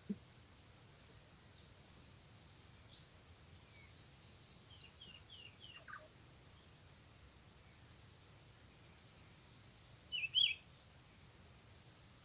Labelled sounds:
Broad-billed Flycatcher (Myiagra ruficollis)
- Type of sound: song